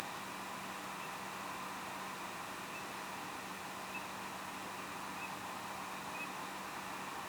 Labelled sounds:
Eurasian Teal (Anas crecca)
- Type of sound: nocturnal flight call
- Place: Skanörs södra stadspark, Vellinge Municipality, Skåne län, Sweden
- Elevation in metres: 0
- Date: 2020-09-01 22:15